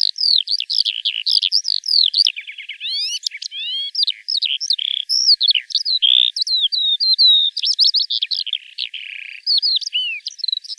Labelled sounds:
Eurasian Skylark (Alauda arvensis)
- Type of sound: song